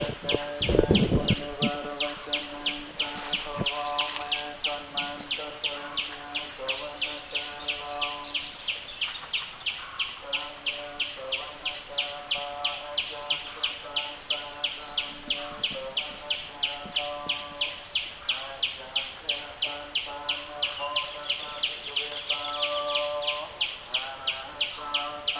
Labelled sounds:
Common Tailorbird (Orthotomus sutorius)
- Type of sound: song
- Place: Prasat Pram, Preah Vihear Province, Cambodia
- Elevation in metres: 80
- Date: 2023-08-05 09:00
- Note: Recorded with my ZOOM H5 Handy Recorder and High Pass Filter Applied with Audacity We can hear the temple in the background